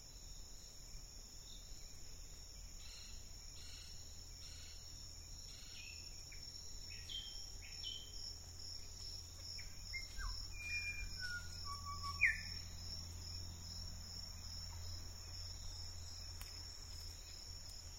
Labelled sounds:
Antioquia Wren (Thryophilus sernai)
- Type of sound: song